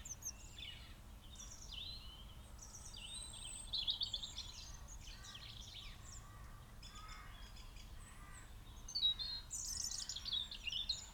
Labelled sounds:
European Robin (Erithacus rubecula)
- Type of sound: song